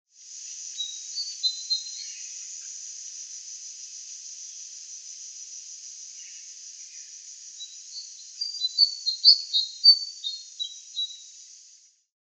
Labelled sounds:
Andaman Bulbul (Brachypodius fuscoflavescens)
- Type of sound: song
- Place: Mount Harriet NP, South Andaman County, Andaman and Nicobar Islands, India
- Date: 2017-04-23 9:30